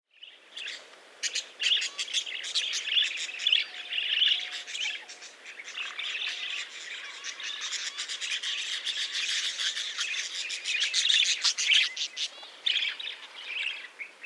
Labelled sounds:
Budgerigar (Melopsittacus undulatus)
- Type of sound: call
- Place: Sturt NP, Olive Downs area, New South Wales, Australia
- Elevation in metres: 190
- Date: 2020-08-25 07:00